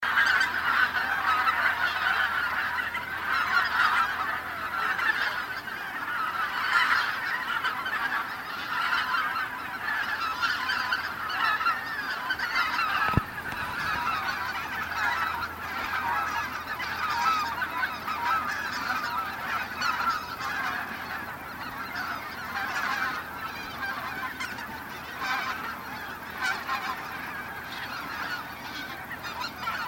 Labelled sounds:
Greater White-fronted Goose (Anser albifrons)
- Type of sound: call
- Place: Hongseong-gun, Chungcheongnam-do, South Korea
- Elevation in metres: 0
- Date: 2014-10-19 13:30
- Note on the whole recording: group of 10,000 GWFG/TUGO feeding in a rice field. Multiple groups landing and taking off